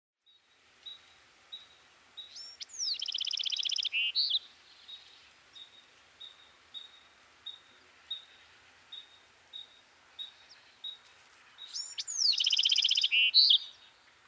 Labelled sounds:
Bewick's Wren (Thryomanes bewickii)
- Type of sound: call, song
- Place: Hollenbeck Canyon Trail, Jamul, San Diego County, California, United States
- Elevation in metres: 240
- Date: 2012-03-07 09:50